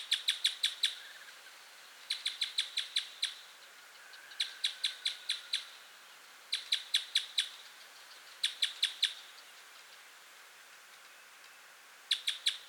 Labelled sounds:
Grey-headed Kingfisher (Halcyon leucocephala)
- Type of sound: call